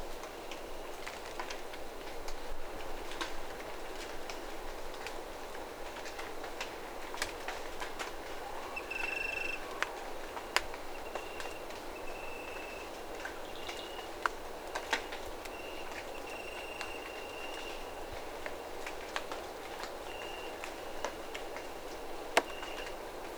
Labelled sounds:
Wattled Guan (Aburria aburri)
- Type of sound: song